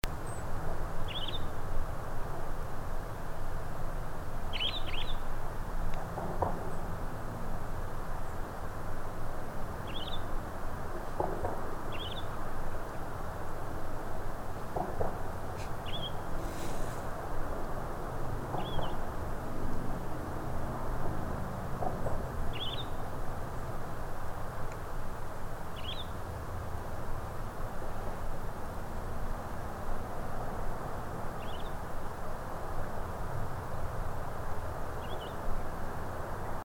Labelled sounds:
Pine Grosbeak (Pinicola enucleator)
- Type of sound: alarm call
- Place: Jocelyn Hill, Highlands, Vancouver Island, BC, Canada
- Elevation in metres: 350
- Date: 2013-01-19 15:25
- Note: calls of alarm from single sentinel bird perched Recorded on a Marantz PMD661 recorder using a Sennheiser ME66 microphone